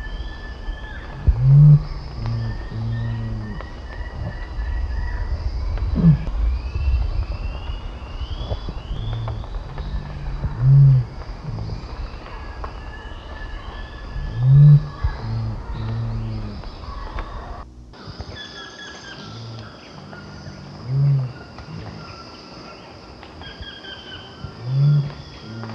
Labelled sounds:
Razor-billed Curassow (Mitu tuberosum)
- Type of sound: song